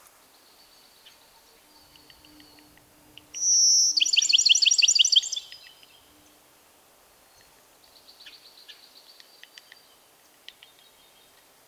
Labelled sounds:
Bachman's Sparrow (Peucaea aestivalis)
- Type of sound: song